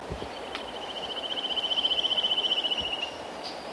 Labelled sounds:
Little Bronze Cuckoo (Chrysococcyx minutillus)
- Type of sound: song
- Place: Laivai, Lautem, East Timor
- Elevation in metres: 60
- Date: 2004-11-06 09:00